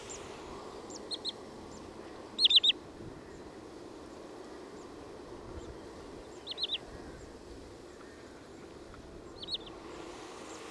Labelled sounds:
Wood Sandpiper (Tringa glareola)
- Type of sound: call
- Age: adult
- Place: Bréhal, Manche, Normandie, France
- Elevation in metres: 0
- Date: 2023-05-03 17:37